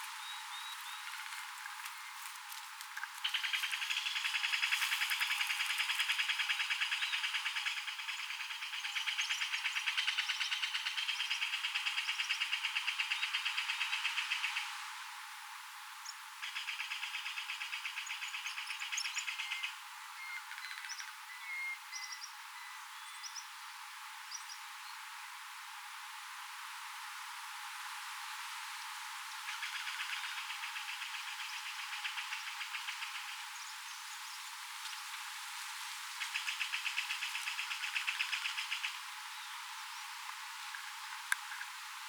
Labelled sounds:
Ringed Kingfisher (Megaceryle torquata)
- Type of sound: call
- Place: Calabozo (near El Jobito), Francisco de Miranda, Guárico, Venezuela
- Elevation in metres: 70
- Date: 2023-12-17 09:00